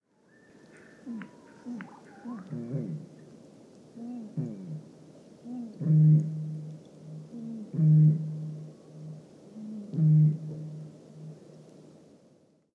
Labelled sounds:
Eurasian Bittern (Botaurus stellaris)
- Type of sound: song
- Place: Sjöbottsträsket, Skellefteå Municipality, Västerbottens län, Sweden
- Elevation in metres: 40
- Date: 2020-04-27 22:00